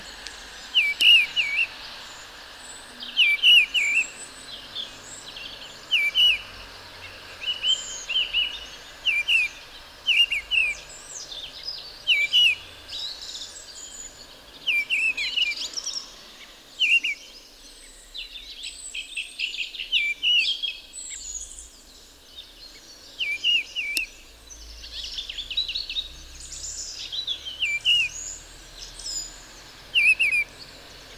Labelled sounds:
Mistle Thrush (Turdus viscivorus)
- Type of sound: call, song
- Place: Saint-Servant, Morbihan, Bretagne, France
- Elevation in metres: 40
- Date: 2019-12-27 10:37